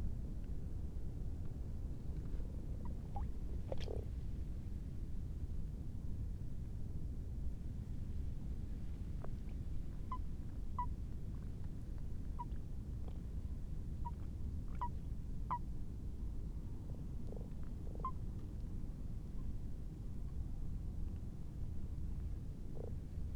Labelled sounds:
Common Frog (Rana temporaria)
- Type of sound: advertisement call